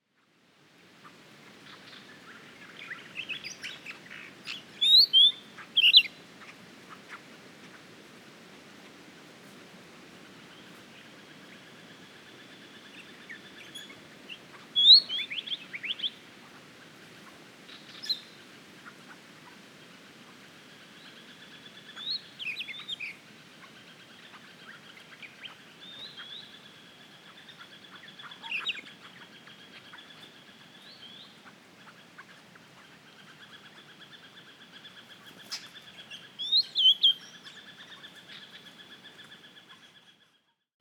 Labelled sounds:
Red-rumped Parrot (Psephotus haematonotus)
- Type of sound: call, song
- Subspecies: haematonotus
- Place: The Pilliga, New South Wales, Australia
- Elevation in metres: 320
- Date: 2020-06-27 10:00